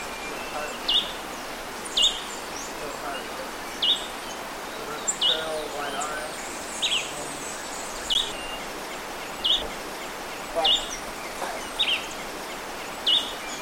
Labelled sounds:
Olive-chested Flycatcher (Myiophobus cryptoxanthus)
- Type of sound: song
- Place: Abra Patricia, San Martin, Peru
- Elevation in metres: 1800
- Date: 2014-05-17 10:00